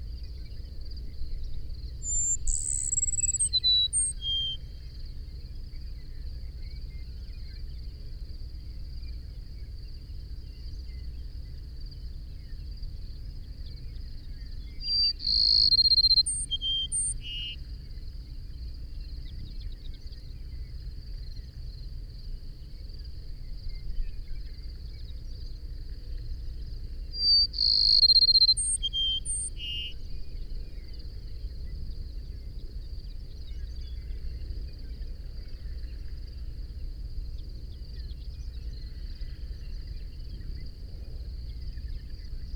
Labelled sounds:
Cassin's Sparrow (Peucaea cassinii)
- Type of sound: song